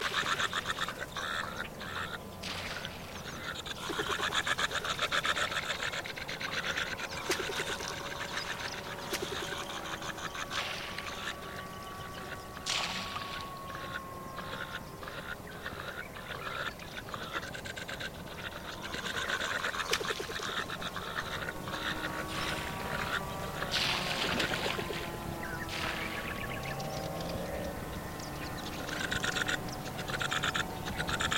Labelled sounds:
Cape Shoveler (Spatula smithii)
- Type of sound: song
- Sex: male
- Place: Cape Town, Cape Town, Western Cape, South Africa
- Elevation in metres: 2
- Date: 2014-07-06 16:30
- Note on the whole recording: Group of males courting a single female. The female sat on the bank as a few of the males climbed out the water approaching the female before taking off low over her head and fluttering down to the pan before repeating the exercise. You can hear as each bird lands in the water close by. The calling was accompanied with vigorous vertical head pumps. The buzzing sound in the background is an irritating model airplane